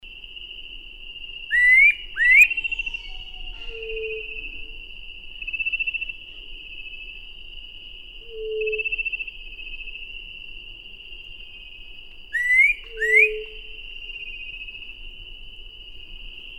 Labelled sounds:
Santa Marta Antpitta (Grallaria bangsi)
- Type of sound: song
- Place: RNA El Dorado, Sierra de Santa Marta, Magdalena, Colombia
- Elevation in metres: 1960
- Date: 2012-04-14 11:22